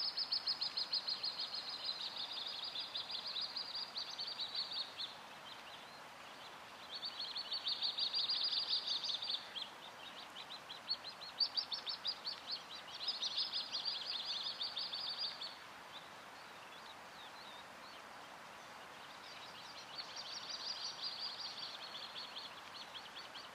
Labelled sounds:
Little Grebe (Tachybaptus ruficollis)
- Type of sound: begging call